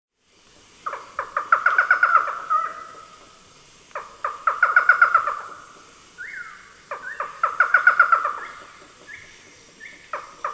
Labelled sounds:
Cryptic Forest Falcon (Micrastur mintoni)
- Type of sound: call
- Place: Cristalino Jungle Lodge, MT, Brazil
- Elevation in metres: 200
- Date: 2011-08-12 8:55
- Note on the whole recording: A pair duet in response to playback